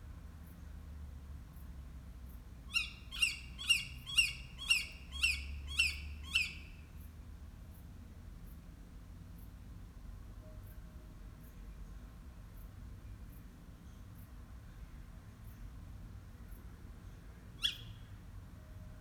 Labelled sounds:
Tawny Owl (Strix aluco)
- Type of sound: alarm call